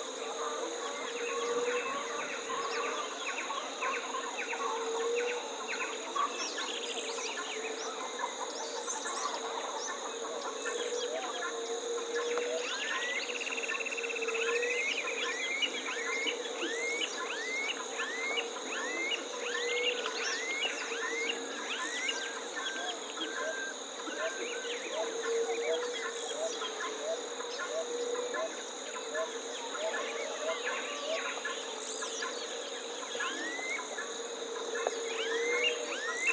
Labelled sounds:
Plain-breasted Ground Dove (Columbina minuta)
- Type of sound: song